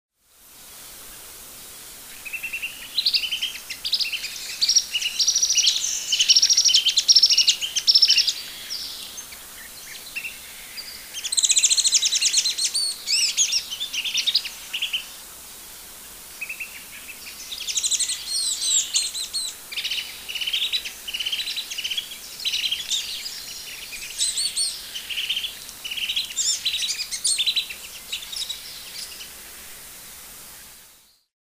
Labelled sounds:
Pygmy Nuthatch (Sitta pygmaea)
- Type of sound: call
- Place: Road 42D, Chiricahua Mountains, Arizona, United States
- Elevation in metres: 2400
- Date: 2019-08-01 06:01